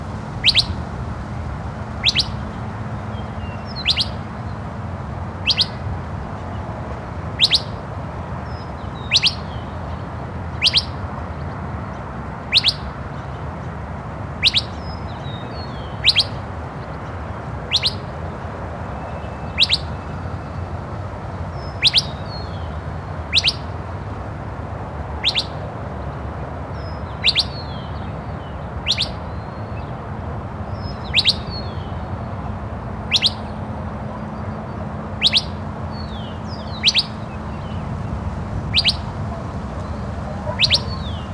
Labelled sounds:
Curve-billed Thrasher (Toxostoma curvirostre)
- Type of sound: alarm call
- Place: Universidad Michoacana university campus, Morelia, Mexico
- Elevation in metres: 1900
- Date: 2012-05-16 10:30
- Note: Urban park. In response to my presence near the nest